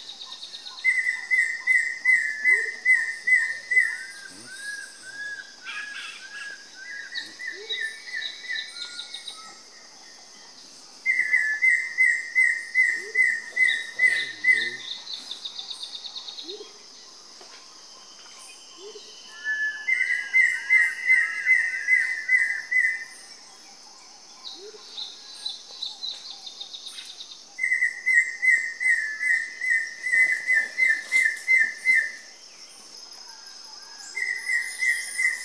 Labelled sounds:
Goeldi's Antbird (Percnostola goeldii)
- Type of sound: song